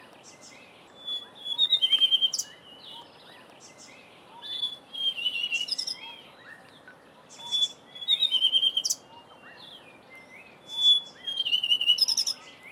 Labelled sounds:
Brown Scrub Robin (Cercotrichas signata)
- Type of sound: song
- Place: Kirkwood, Western District, Eastern Cape, South Africa
- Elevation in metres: 150
- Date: 2019-05-25 09:30
- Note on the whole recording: Bird seen calling from in a tree in woodland in a deep valley in early winter